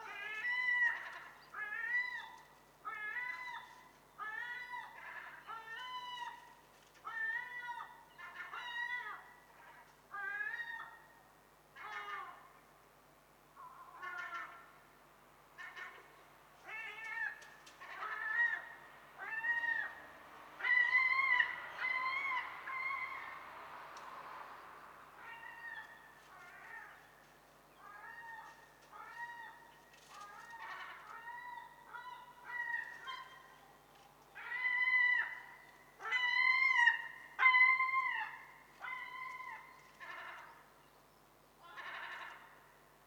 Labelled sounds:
European Herring Gull (Larus argentatus)